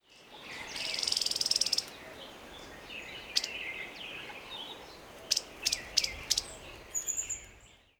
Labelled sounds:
Mauritius Fody (Foudia rubra)
- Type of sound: call
- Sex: male
- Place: Alexandra Falls Car Park, Black River Gorges National Park, Savanne District, Mauritius
- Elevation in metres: 650
- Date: 2017-10-04 17:55
- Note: A male bringing materials to its nest. High-pass filtered (250Hz, 6dB)